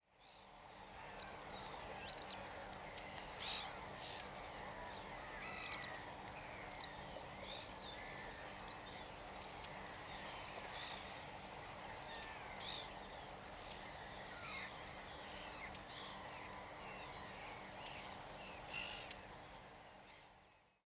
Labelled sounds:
Red-throated Pipit (Anthus cervinus)
- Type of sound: call
- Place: Ottenby, Öland, Sweden
- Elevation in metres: 0
- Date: 2023-09-13 09:00